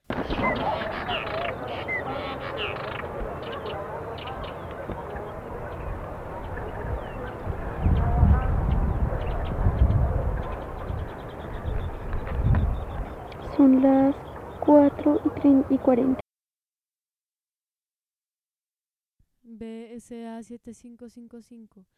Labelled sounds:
Apolinar's Wren (Cistothorus apolinari)
- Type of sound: song
- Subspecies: apolinari
- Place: Humedal de Tibanica, Bosa, Bogotá D.C., Colombia
- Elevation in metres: 2546
- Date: 2000-06-01